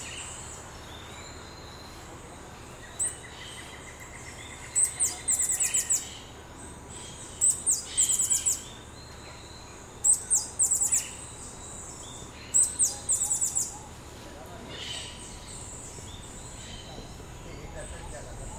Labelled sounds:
Blue-throated Sapphire (Chlorestes eliciae)
- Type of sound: call